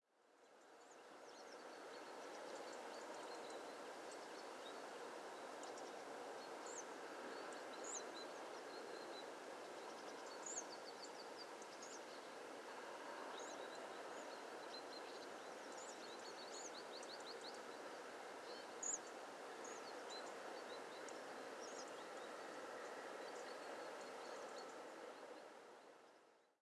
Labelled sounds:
Hawfinch (Coccothraustes coccothraustes)
- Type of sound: call, flight call
- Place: Landsort, Nynäshamn Municipality, Stockholms län, Sweden
- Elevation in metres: 10
- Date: 2022-10-03 09:00
- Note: Flight calls from migrating bird